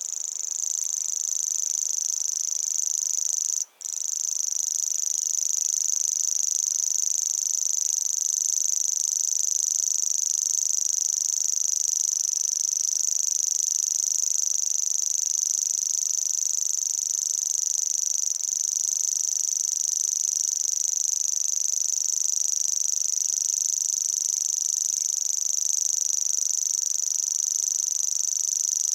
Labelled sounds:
Common Grasshopper Warbler (Locustella naevia)
- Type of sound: song